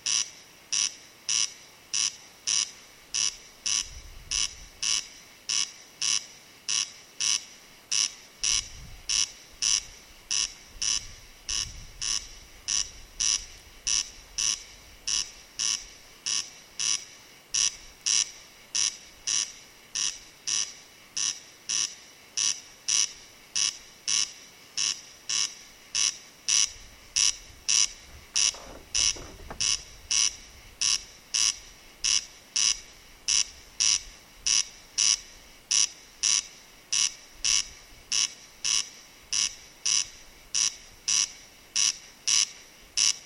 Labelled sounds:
Corn Crake (Crex crex)
- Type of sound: song